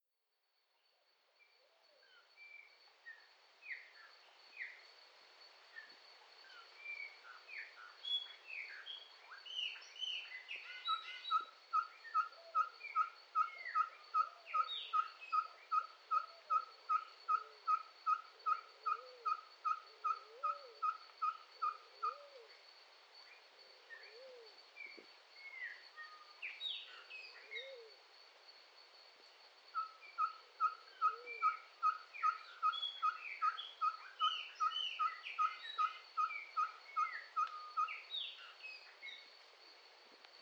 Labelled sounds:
Ferruginous Pygmy Owl (Glaucidium brasilianum)
- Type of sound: song
- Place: Barba Azul Nature Reserve, Beni, Bolivia
- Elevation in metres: 150
- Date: 2016-09-15 17:30